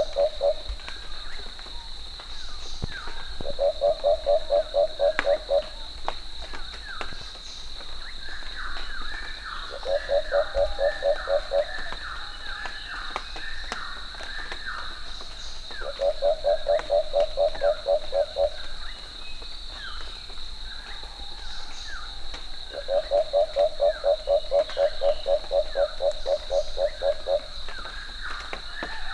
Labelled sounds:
Alor Boobook (Ninox plesseni)
- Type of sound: song